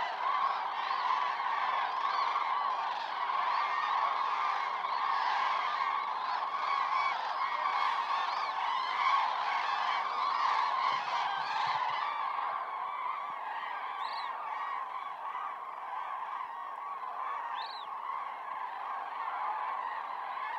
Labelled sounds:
Common Crane (Grus grus)